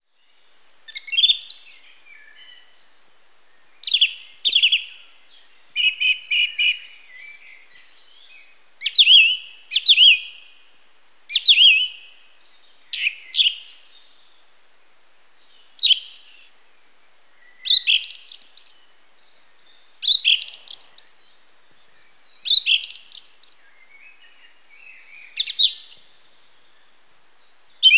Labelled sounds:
Song Thrush (Turdus philomelos)
- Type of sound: song
- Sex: male
- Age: adult
- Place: Gmina Nowa Ruda (near Pieszyce), Dzierżoniów County, Lower Silesian Voivodeship, Poland
- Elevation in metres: 900
- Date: 2022-04-27 20:30